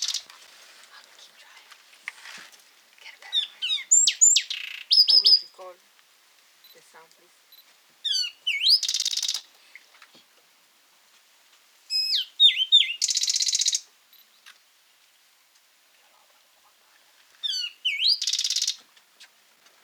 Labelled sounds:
Zapata Wren (Ferminia cerverai)
- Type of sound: song